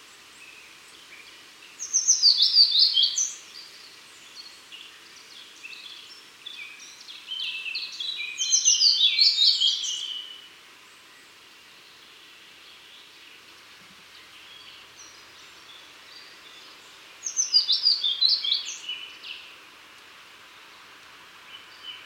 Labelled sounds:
European Pied Flycatcher (Ficedula hypoleuca)